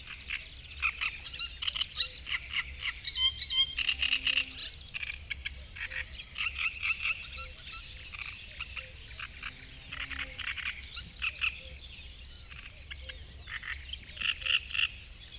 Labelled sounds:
Marsh Frog (Pelophylax ridibundus)
- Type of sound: advertisement call